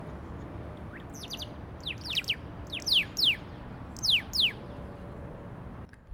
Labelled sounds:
Scrub Blackbird (Dives warczewiczi)
- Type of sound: song
- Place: Monumento al Amor (near Miraflores), Provincia de Lima, Municipalidad Metropolitana de Lima, Peru
- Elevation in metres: 60
- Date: 2018-07-02 06:00
- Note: not sure if song